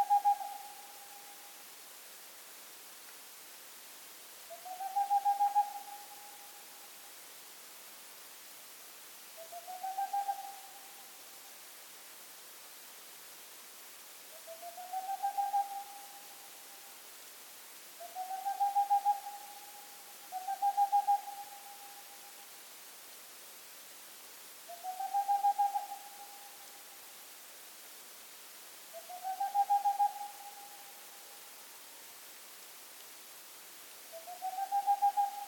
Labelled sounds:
Boreal Owl (Aegolius funereus)
- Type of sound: song